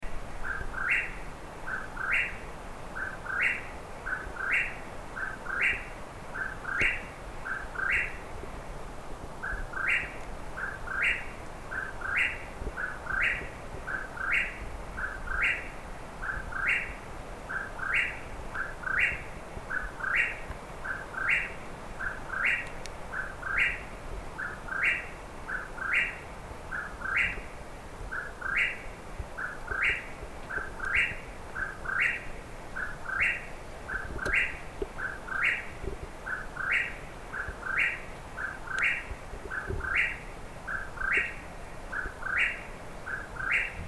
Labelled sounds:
Mexican Whip-poor-will (Antrostomus arizonae)
- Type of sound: song
- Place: Cibola National Forest (near Cedar Crest), Bernalillo County, New Mexico, United States
- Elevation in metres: 2254
- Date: 2015-05-15 05:10